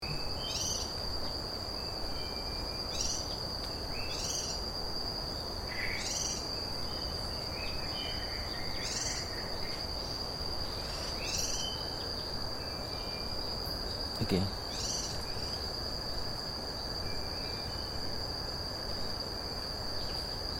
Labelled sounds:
Forest White-eye (Zosterops stenocricotus)
- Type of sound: alarm call
- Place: Mbam et Djerem National Park, WCS research station for Chimpanzee studies, main camp, Cameroon
- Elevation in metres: 750
- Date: 2019-03-04 18:00
- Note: Same pair as XC467989. But one minute later